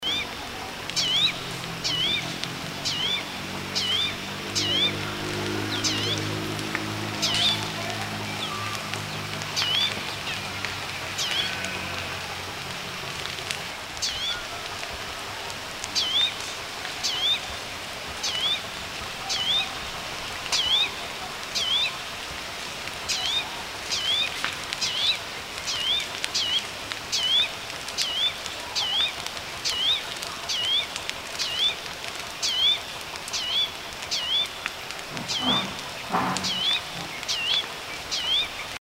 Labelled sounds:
Cameroon Sunbird (Cyanomitra oritis)
- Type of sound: call
- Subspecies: bansoensis
- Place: Njotin agricultural fields 1, Njotin, Cameroon
- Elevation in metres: 2300
- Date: 2012-04-05
- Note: two birds moving through a flowering bush in the yard of a home in Njotin